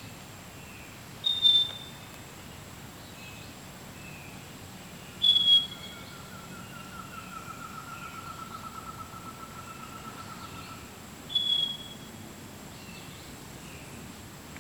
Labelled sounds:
Southern Nightingale-Wren (Microcerculus marginatus)
- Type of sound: song